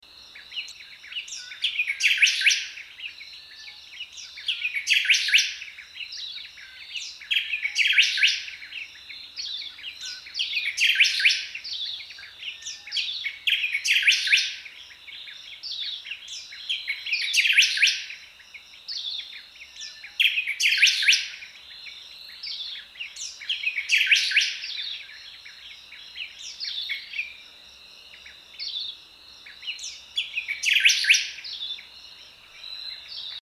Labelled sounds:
Common Square-tailed Drongo (Dicrurus ludwigii)
- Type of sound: duet
- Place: Rivendell Farm, Copperbelt Province, Zambia
- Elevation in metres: 1300
- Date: 2023-02-23